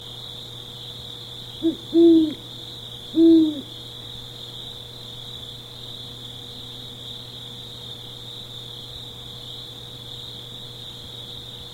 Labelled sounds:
Great Horned Owl (Bubo virginianus)
- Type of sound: call
- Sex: male
- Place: East Loma Alta Drive, Altadena, Los Angeles County, California, United States
- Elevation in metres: 460
- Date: 2017-10-31 22:19
- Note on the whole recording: Male hoots recorded at a range of roughly 40 meters in a suburban neighborhood near the edge of the city. Low background hum by a transformer, a dog, and insects are also audible. Equipment: Sony PCM-M10 recorder and a Sennheiser ME67 microphone. Edits: trimmed and normalized to -3 dB